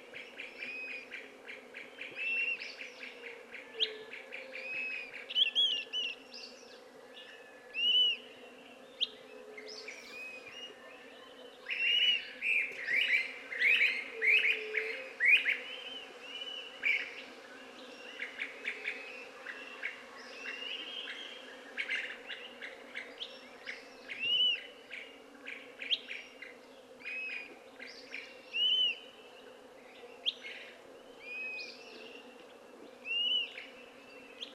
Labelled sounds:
Dusky-capped Flycatcher (Myiarchus tuberculifer)
- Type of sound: dawn song